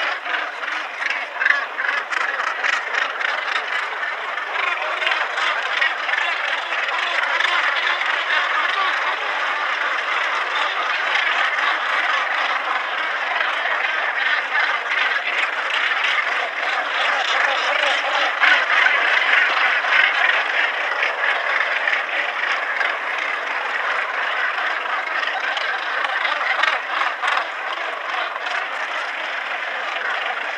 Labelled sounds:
Northern Gannet (Morus bassanus)
- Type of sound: call